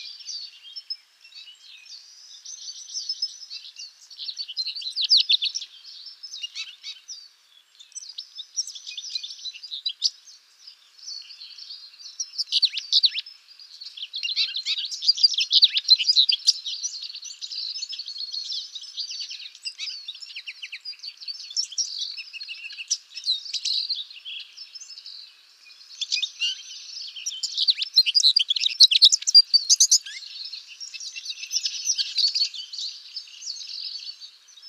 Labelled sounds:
Lawrence's Goldfinch (Spinus lawrencei)